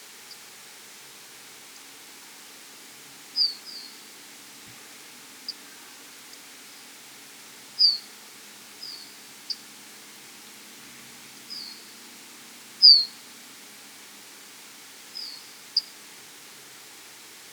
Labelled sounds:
Pine Bunting (Emberiza leucocephalos)
- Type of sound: flight call
- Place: Kabansky District, Buryatiya Republits, Russian Federation
- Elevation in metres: 460
- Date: 2019-06-22 05:00